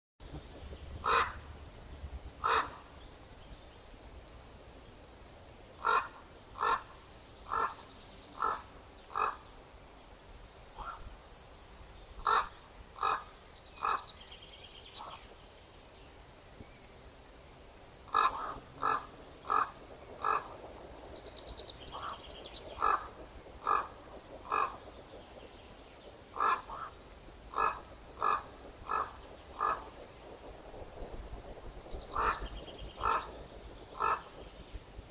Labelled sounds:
Northern Raven (Corvus corax)
- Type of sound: call
- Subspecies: laurencei
- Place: Kozi moghili, Strelcha, Pazardzhik Province, Bulgaria
- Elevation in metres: 650
- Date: 2015-05-20 16:00